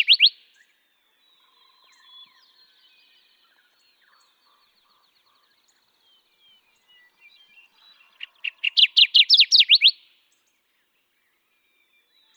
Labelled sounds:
Kirtland's Warbler (Setophaga kirtlandii)
- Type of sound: song